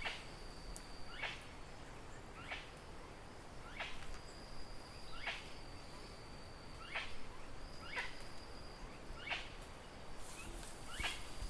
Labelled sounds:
Colombian Chachalaca (Ortalis columbiana)
- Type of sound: song